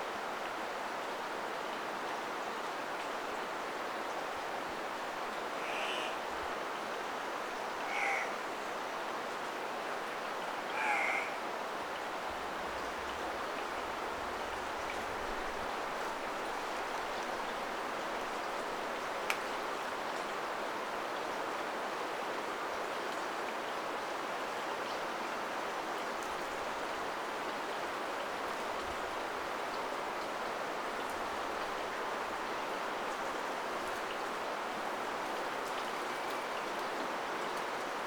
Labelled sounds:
Andean Cock-of-the-rock (Rupicola peruvianus)
- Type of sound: song